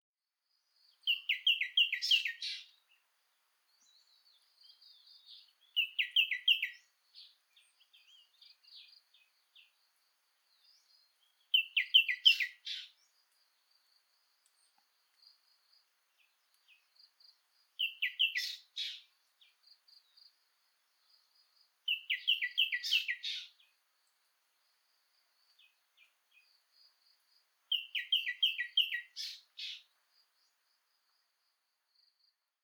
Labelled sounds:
Pin-striped Tit-Babbler (Mixornis gularis)
- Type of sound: duet, song
- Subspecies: lutescens
- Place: Nong Pen (track north), Vientiane Prefecture, Laos
- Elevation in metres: 180
- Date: 2023-11-12 08:00